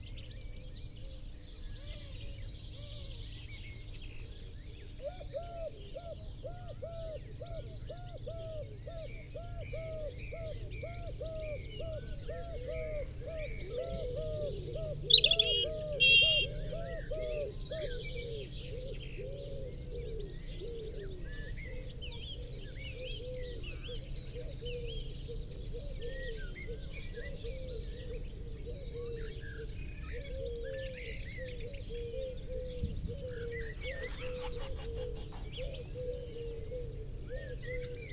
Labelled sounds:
Eurasian Collared Dove (Streptopelia decaocto)
- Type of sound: call
- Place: Ryedale District, (near Helperthorpe), North Yorkshire, England, United Kingdom
- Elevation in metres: 80
- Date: 2021-03-20 07:08